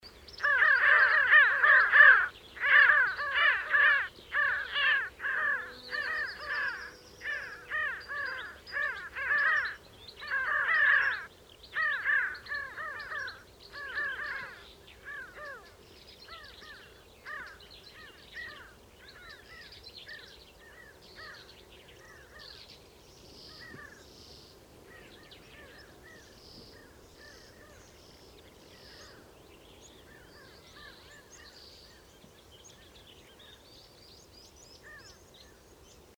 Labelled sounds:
Pin-tailed Sandgrouse (Pterocles alchata)
- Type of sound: flight call
- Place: near Aspa, El Segrià, Catalunya, Spain
- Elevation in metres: 240
- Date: 2024-03-16 10:00
- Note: Group of 6 individuals in flight